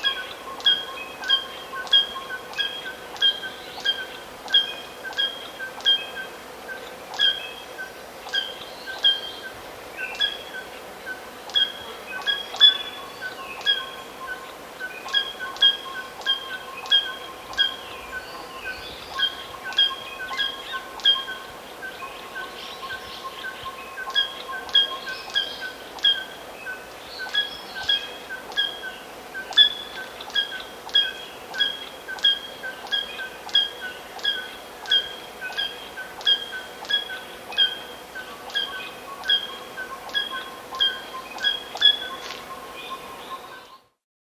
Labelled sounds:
Chestnut Wattle-eye (Platysteira castanea)